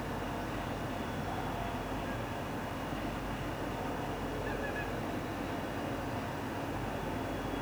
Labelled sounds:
Eurasian Coot (Fulica atra)
- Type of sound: nocturnal flight call
- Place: Plaça Vila VNG - Catalunya, Spain
- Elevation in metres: 20
- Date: 2023-05-02 00:15